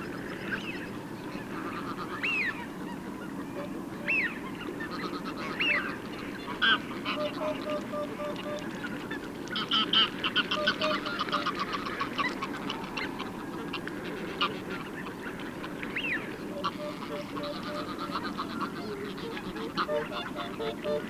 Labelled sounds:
Whooper Swan (Cygnus cygnus)
- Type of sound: call